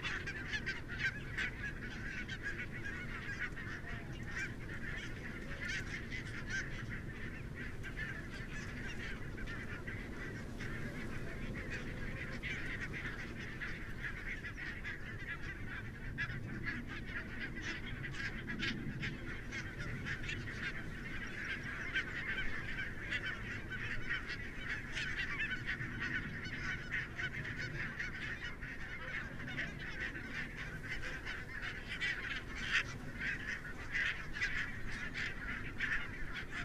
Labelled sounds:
Barnacle Goose (Branta leucopsis)